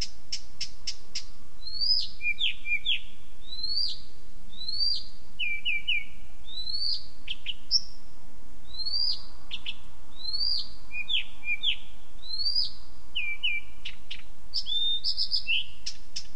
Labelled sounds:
Blyth's Reed Warbler (Acrocephalus dumetorum)
- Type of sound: song